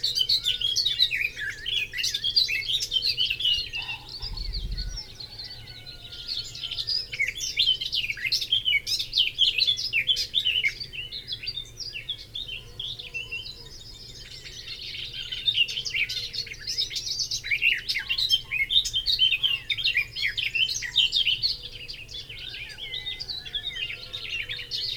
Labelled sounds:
Garden Warbler (Sylvia borin)
- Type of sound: song